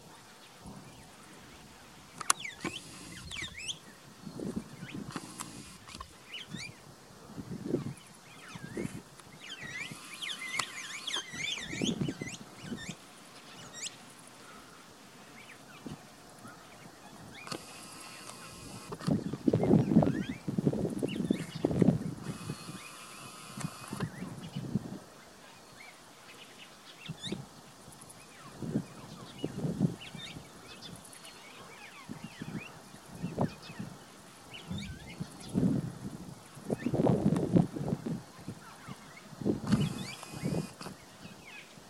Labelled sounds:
Tristram's Starling (Onychognathus tristramii)
- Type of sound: call
- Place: Tabab, Abha, Aseer Province, Saudi Arabia
- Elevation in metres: 2400
- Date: 2018-10-27 09:00